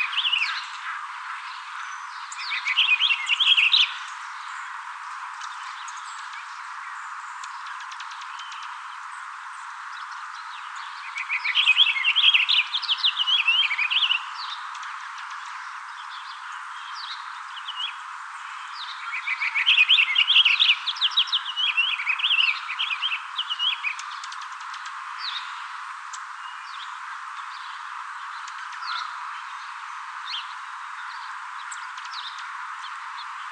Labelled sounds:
Purple Finch (Haemorhous purpureus)
- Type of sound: song